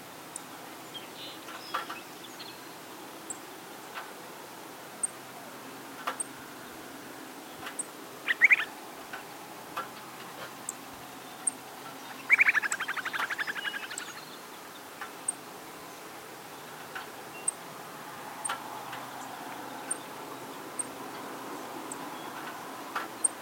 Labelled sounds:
Upland Sandpiper (Bartramia longicauda)
- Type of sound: call